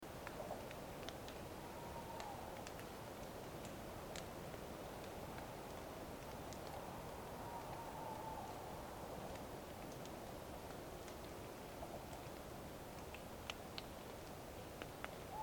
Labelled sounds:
Tawny Owl (Strix aluco)
- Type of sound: song
- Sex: male
- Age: adult
- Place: Plavecké Podhradie, Malacky District, Bratislava Region, Slovakia
- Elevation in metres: 460
- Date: 2017-02-21 20:00
- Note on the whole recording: night recording, lime-oak forest, Nature reserve Pohanská